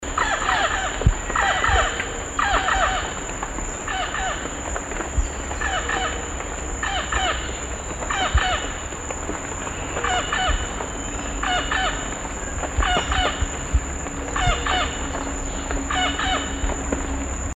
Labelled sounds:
Southern Mealy Amazon (Amazona farinosa)
- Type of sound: call
- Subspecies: inornata
- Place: Los Ríos: 'Río Palenque Science Center', Ecuador
- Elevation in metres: 300
- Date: 1998-01-07 7:00